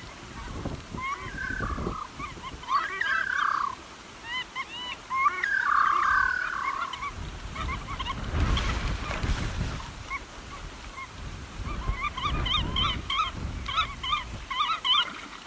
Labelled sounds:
Hooded Grebe (Podiceps gallardoi)